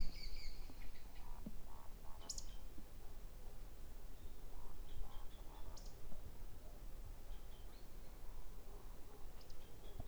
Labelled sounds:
Eurasian Woodcock (Scolopax rusticola)
- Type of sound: song
- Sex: male
- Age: adult
- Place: Mata do Estado, Portugal
- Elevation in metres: 300
- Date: 2024-01-25 18:54